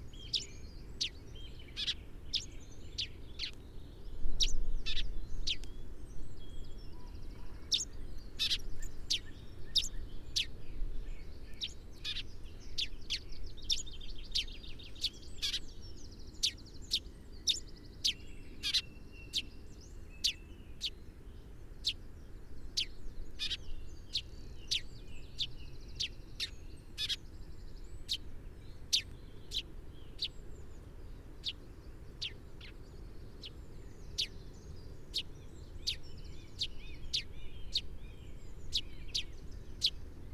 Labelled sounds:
Eurasian Tree Sparrow (Passer montanus)
- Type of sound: call